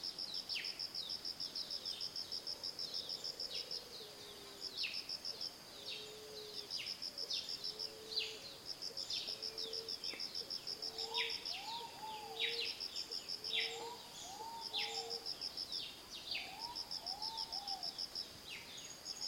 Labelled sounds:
Pacific Emerald Dove (Chalcophaps longirostris)
- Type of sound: song
- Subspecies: timorensis
- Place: Lakawahi area, southern peninsula, Romang Island, Indonesia
- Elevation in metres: 300
- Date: 2010-10-19 11:30